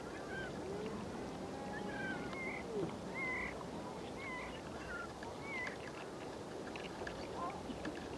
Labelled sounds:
Horned Grebe (Podiceps auritus)
- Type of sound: nocturnal flight call
- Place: Ögiy, Ulziit, Arkhangai, Mongolia
- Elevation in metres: 1300
- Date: 2022-09-09 06:00